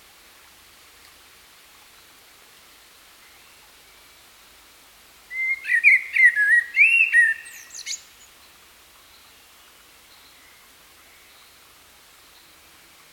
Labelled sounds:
Common Blackbird (Turdus merula)
- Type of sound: song